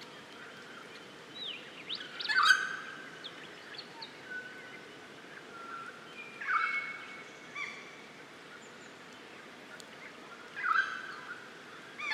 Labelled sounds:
Noisy Friarbird (Philemon corniculatus)